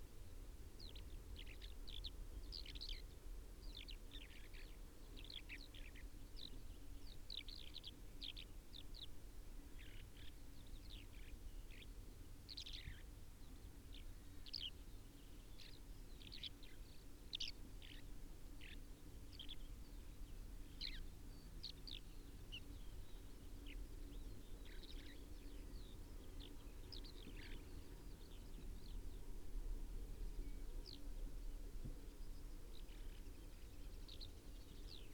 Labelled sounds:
Eurasian Skylark (Alauda arvensis)
- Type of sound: flight call